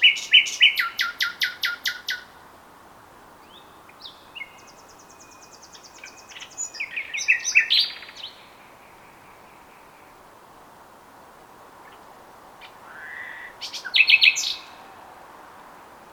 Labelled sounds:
Common Nightingale (Luscinia megarhynchos)
- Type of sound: song